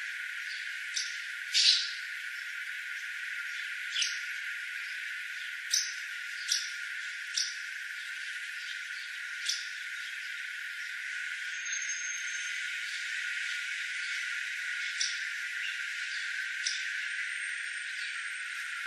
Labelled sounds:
Common House Martin (Delichon urbicum)